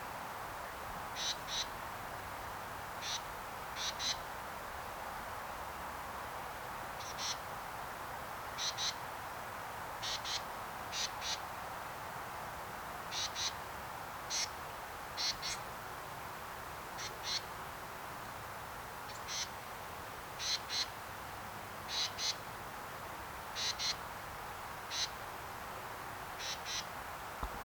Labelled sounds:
Carolina Wren (Thryothorus ludovicianus)
- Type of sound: call